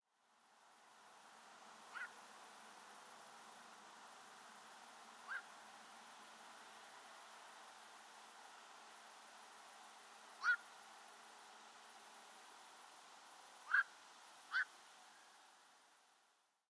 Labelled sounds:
Black-crowned Night Heron (Nycticorax nycticorax)
- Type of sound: nocturnal flight call
- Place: Panazol, Haute-Vienne, Nouvelle-Aquitaine, France
- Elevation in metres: 300
- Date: 2020-08-29 22:51